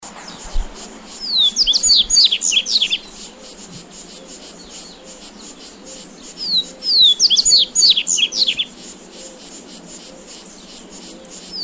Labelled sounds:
Double-collared Seedeater (Sporophila caerulescens)
- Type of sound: song
- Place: Piracicaba, São Paulo, Brazil
- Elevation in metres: 500
- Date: 2011-02-05 15:30